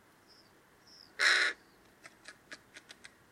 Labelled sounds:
Hooded Crow (Corvus cornix)
- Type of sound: call
- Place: Berlin-Kreuzberg, Germany
- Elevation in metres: 40
- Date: 2022-07-20 09:08